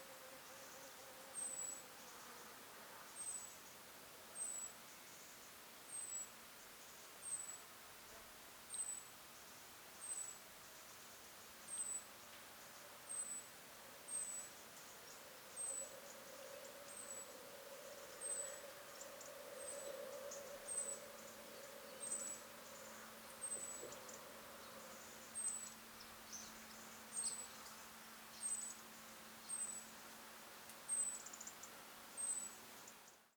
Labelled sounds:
Common Blackbird (Turdus merula)
- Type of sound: flight call